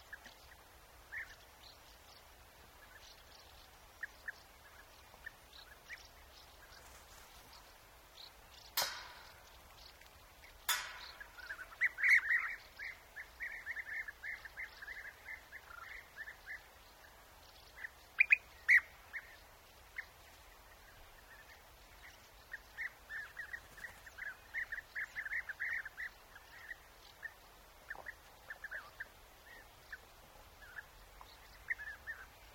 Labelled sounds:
European Bee-eater (Merops apiaster)